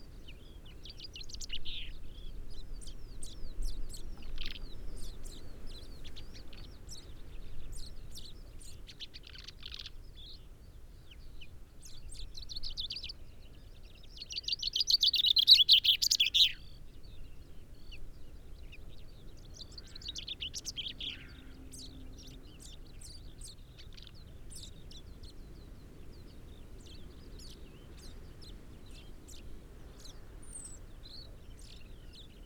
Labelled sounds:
Common Chaffinch (Fringilla coelebs)